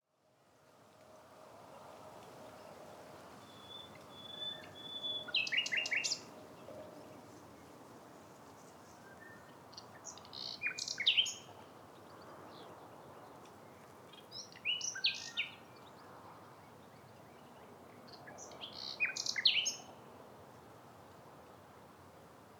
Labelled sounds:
Common Nightingale (Luscinia megarhynchos)
- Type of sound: song
- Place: Ribeira da Assêca - Ponte São Domingos, Tavira, Faro, Portugal
- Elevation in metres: 10
- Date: 2022-04-17 10:26